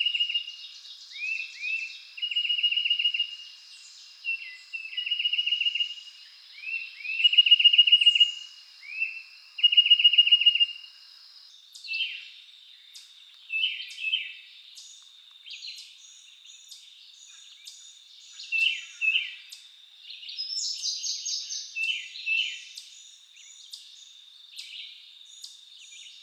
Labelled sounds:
Tufted Titmouse (Baeolophus bicolor)